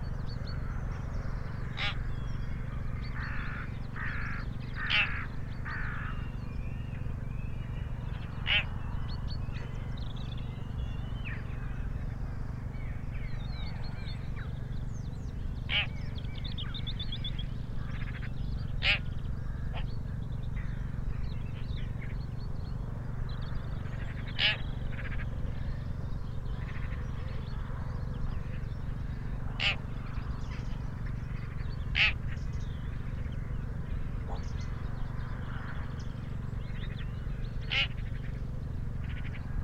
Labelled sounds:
Eurasian Magpie (Pica pica)
- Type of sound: call